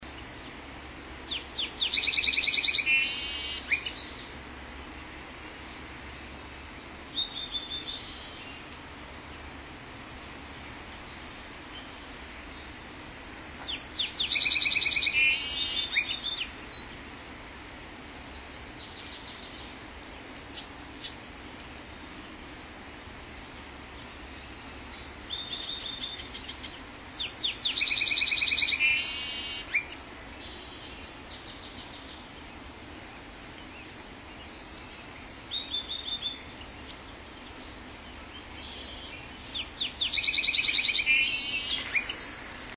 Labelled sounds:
Song Sparrow (Melospiza melodia)
- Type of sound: song
- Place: Blenkinsop Lake, Victoria, British Columbia, Canada
- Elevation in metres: 60
- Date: 2011-04-14 08:00